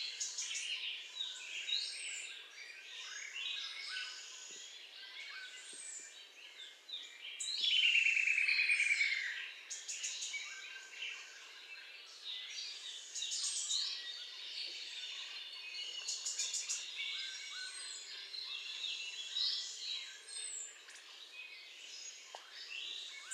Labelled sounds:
Pale-billed Woodpecker (Campephilus guatemalensis)
- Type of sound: call